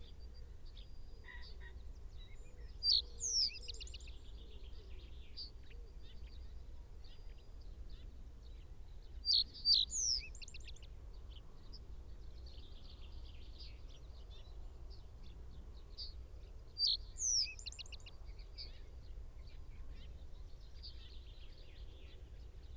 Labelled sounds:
Common Reed Bunting (Emberiza schoeniclus)
- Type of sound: song